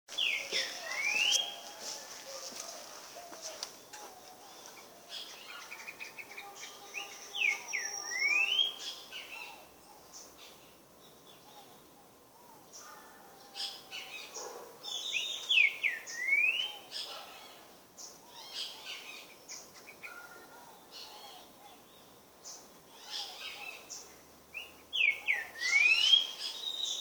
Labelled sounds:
Cinnamon-bellied Saltator (Saltator grandis)
- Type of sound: call
- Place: Col. Universidad, San Pedro Sula, Cortés, Honduras
- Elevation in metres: 80
- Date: 2015-01-02 08:30